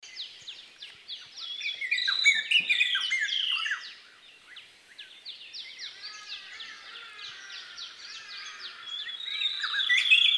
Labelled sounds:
White-browed Robin-Chat (Cossypha heuglini)
- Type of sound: duet, song
- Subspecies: heuglini
- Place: Nature's Prime Island, Lake Bunyonyi, Kigezi District, Uganda
- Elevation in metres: 1965
- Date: 2010-07-01 7:41
- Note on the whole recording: pair; probably this location